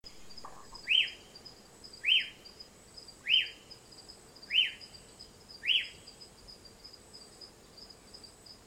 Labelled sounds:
Yellow Honeyeater (Stomiopera flava)
- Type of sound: call
- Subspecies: flava
- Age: adult
- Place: Lockhart River Airport (near Lockhart), Cook Shire, Queensland, Australia
- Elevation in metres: 30
- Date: 2021-01-21 06:30
- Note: Calling loudly right by my cabin